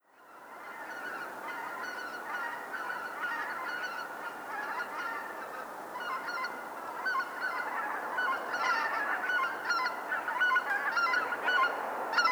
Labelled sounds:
Greater White-fronted Goose (Anser albifrons)
- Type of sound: flight call, nocturnal flight call
- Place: Tartu, Tartu City, Tartu maakond, Estonia
- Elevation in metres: 70
- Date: 2022-05-10 23:00